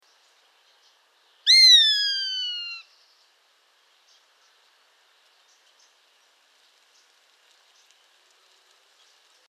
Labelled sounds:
Grey Hawk (Buteo plagiatus)
- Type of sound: call
- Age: adult
- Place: San Bernardino National Wildlife Refuge, Cochise County, Arizona, United States
- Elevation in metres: 1100
- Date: 2020-03-31 09:48
- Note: one call from a perched adult that gave no more (long section deleted)